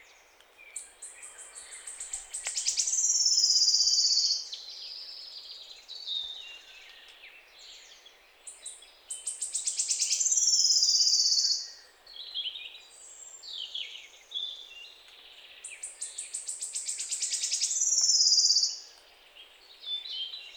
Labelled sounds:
Wood Warbler (Phylloscopus sibilatrix)
- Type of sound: song